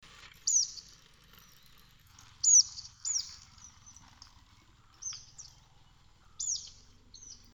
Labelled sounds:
Tawny-bellied Babbler (Dumetia hyperythra)
- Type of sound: call, song
- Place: Cotarli, Sanguem, South Goa, Goa, India
- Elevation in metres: 20
- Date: 2015-02-01 09:30